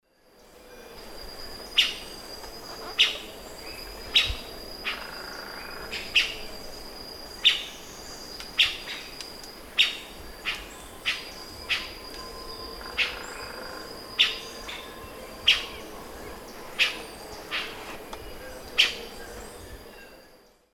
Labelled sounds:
Chestnut-crowned Gnateater (Conopophaga castaneiceps)
- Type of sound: call
- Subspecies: castaneiceps
- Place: Napo: km 11.6 Narupa-Loreto road, Ecuador
- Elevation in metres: 1275